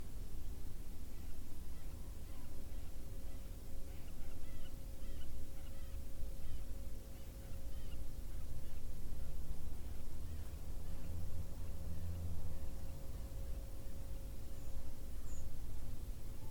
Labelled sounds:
Bar-tailed Godwit (Limosa lapponica)
- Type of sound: call, flight call, nocturnal flight call
- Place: Flamborough, East Riding of Yorkshire, England, United Kingdom
- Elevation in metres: 50
- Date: 2022-03-25 03:36